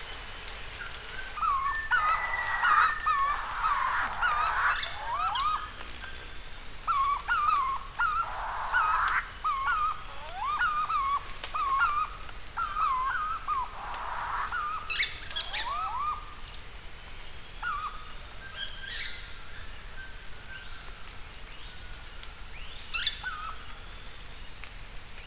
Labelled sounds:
Purple-throated Fruitcrow (Querula purpurata)
- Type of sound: song